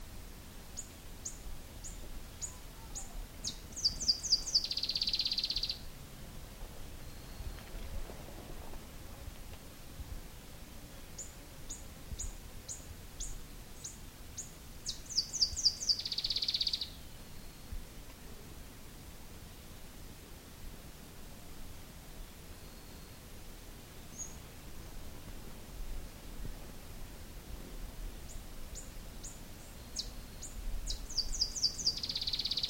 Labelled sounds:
Moustached Brushfinch (Atlapetes albofrenatus)
- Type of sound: song
- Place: Ocaña, Agua de la Virgen, Cerro de la virgen, Norte de Santander, Colombia
- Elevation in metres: 1600
- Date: 2005-07-28 7:05